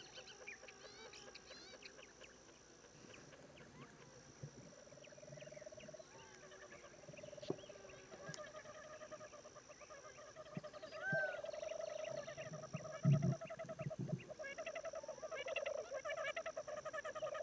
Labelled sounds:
Lesser Nighthawk (Chordeiles acutipennis)